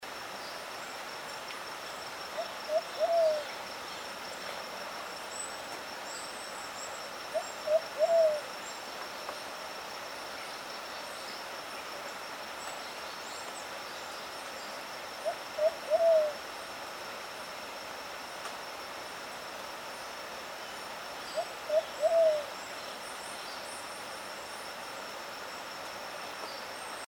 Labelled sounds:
Plumbeous Pigeon (Patagioenas plumbea)
- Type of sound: song
- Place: Brisas, Colombia
- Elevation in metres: 1400
- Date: 2021-01-13 16:00